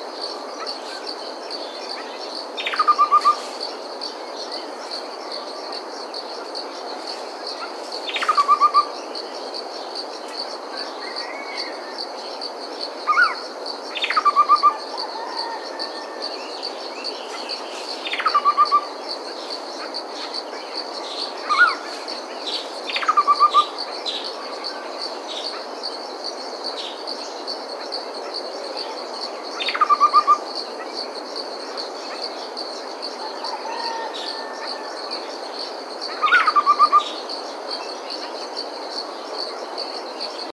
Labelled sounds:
Slender-billed Scimitar Babbler (Pomatorhinus superciliaris)
- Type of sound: song